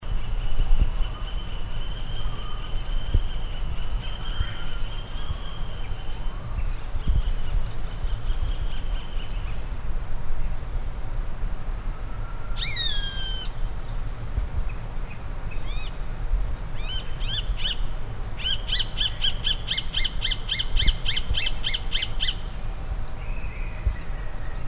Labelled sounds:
Roadside Hawk (Rupornis magnirostris)
- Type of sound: flight call, song
- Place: Bahía Solano, Choco, Colombia
- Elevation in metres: 70
- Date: 2012-11-22 07:00